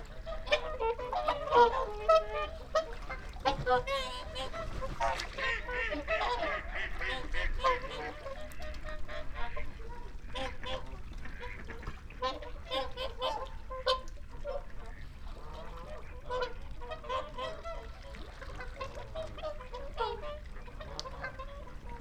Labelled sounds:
Whooper Swan (Cygnus cygnus)